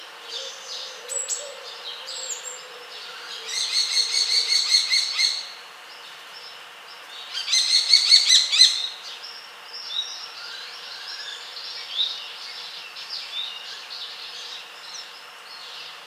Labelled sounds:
Common Kestrel (Falco tinnunculus)
- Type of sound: call, flight call
- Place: Montpellier, Hérault, Occitanie, France
- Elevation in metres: 40
- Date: 2023-06-01 07:27